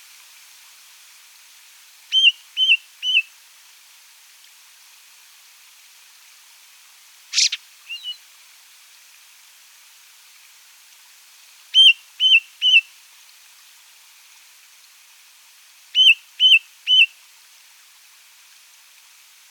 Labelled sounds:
Ring Ouzel (Turdus torquatus)
- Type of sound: song